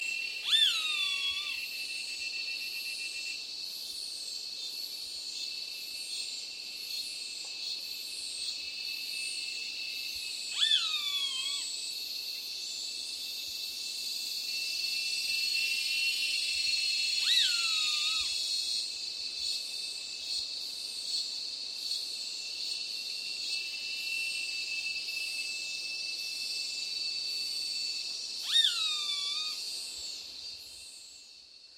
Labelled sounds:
Roadside Hawk (Rupornis magnirostris)
- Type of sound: call
- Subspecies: magnirostris
- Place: Forêt des Malgaches, Saint Laurent Du Maroni, French Guiana
- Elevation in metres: 40
- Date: 2017-09-01 09:30